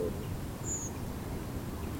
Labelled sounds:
Redwing (Turdus iliacus)
- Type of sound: flight call
- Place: Tessenderlo, Limburg, Vlaanderen, Belgium
- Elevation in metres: 30
- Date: 2017-10-08